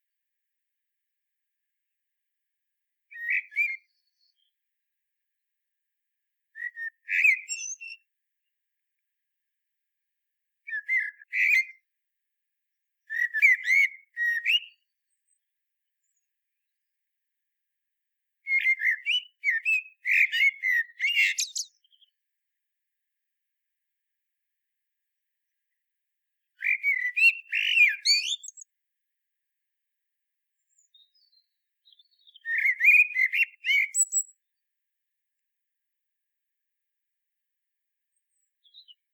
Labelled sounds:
Common Blackbird (Turdus merula)
- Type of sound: song